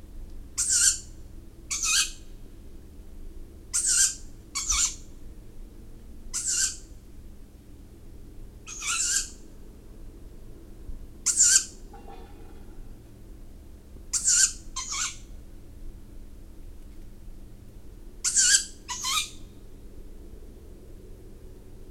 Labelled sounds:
Tawny Owl (Strix aluco)
- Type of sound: begging call